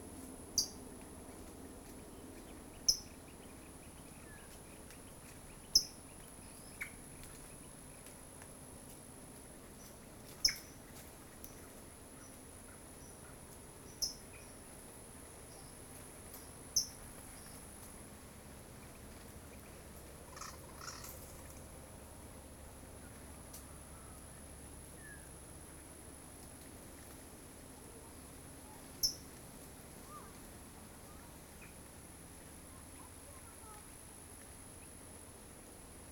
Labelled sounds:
Flavescent Warbler (Myiothlypis flaveola)